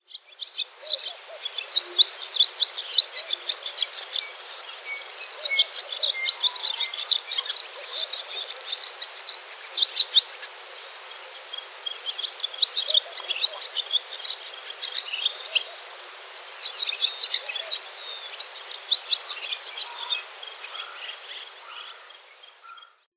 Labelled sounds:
Barn Swallow (Hirundo rustica)
- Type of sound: call
- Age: adult
- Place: City of Matlosana (near Klerksdorp), Southern DC, North West, South Africa
- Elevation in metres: 1400
- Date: 2022-03-05 15:30
- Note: Calling from fence around fallow lands